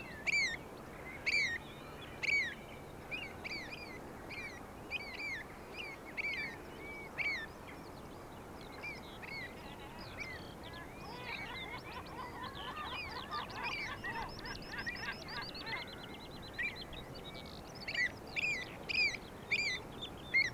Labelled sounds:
Pied Avocet (Recurvirostra avosetta)
- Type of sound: call